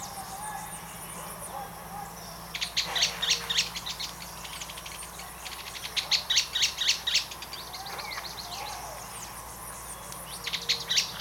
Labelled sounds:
Necklaced Spinetail (Synallaxis stictothorax)
- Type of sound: call
- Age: adult
- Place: Colibri Trail, Rio Ayampe Reserve, Manabí Province, Ecuador
- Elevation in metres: 30
- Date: 2021-12-19 11:00
- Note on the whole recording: About 5m away in lowland tropical forest. Near active nest